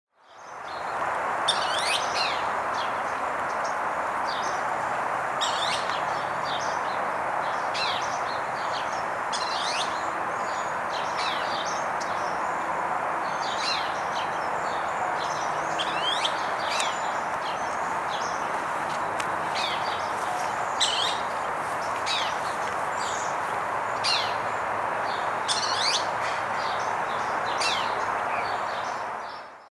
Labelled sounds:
Thick-billed Kingbird (Tyrannus crassirostris)
- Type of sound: call
- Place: California (near Chula Vista), San Diego County, California, United States
- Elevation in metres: 40
- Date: 2017-01-18 08:30
- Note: Recorded with iPhone using built-in mic. Gradually rolled off below 500Hz to reduce background noise. Recorded while bird was actively foraging in a tree with ripe berries